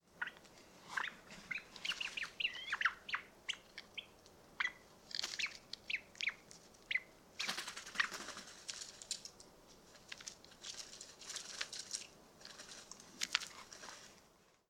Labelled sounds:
Siberian Jay (Perisoreus infaustus)
- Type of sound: call
- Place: Stor-Bränntjärnmyran, Vindeln Municipality, Västerbottens län, Sweden
- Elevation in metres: 220
- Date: 2020-11-12 12:00
- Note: Recorded with a parabolic microphone at feeding site in old coniferous forest. At least four SJ frequented the site during my 30 min stay